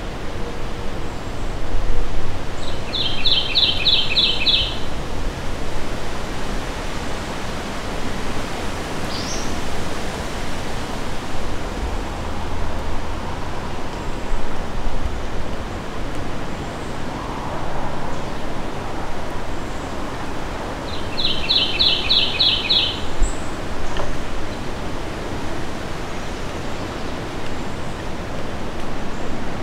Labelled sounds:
Kentucky Warbler (Geothlypis formosa)
- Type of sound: song